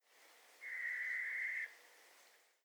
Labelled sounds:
Western Barn Owl (Tyto alba)
- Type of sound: call
- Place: Underhill Farm, Peak National Park, Staffordshire, England, United Kingdom
- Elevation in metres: 340
- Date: 2018-09-29 21:30